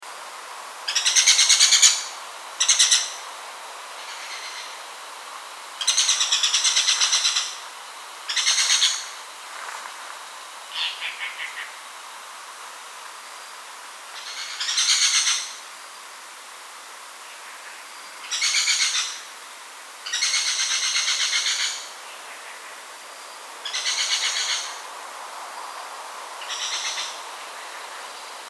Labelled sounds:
Chestnut-winged Cuckoo (Clamator coromandus)
- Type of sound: call
- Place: near Jianning Sanming, Fujian China, China
- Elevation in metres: 900
- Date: 2016-05-10 16:15